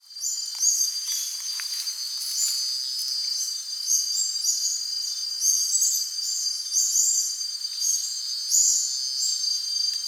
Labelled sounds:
Sooty Barbet (Caloramphus hayii)
- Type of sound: call
- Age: adult
- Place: Panti Bird Sanctuary, Johor, Malaysia
- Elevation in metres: 10
- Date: 2022-08-07 11:00